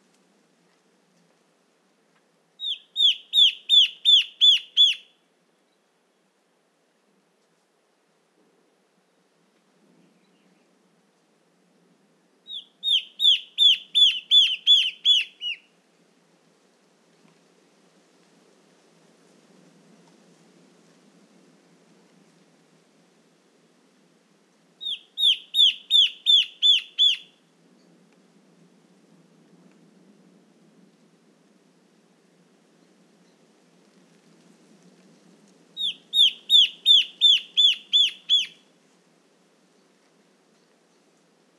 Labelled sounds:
Slender Antbird (Rhopornis ardesiacus)
- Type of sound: song